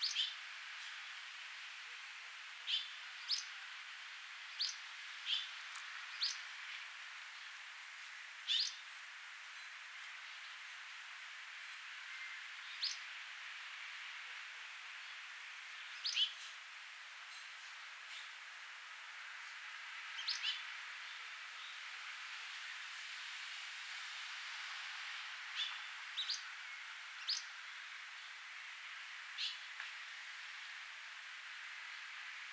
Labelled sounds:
Tufted Tit-Tyrant (Anairetes parulus)
- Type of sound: dawn song